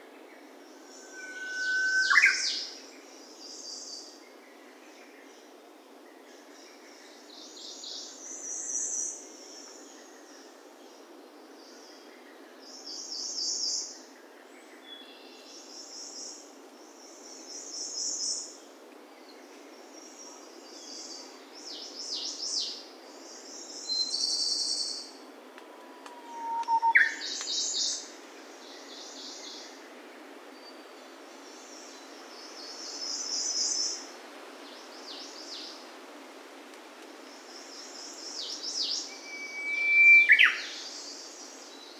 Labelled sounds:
Japanese Bush Warbler (Horornis diphone)
- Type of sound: song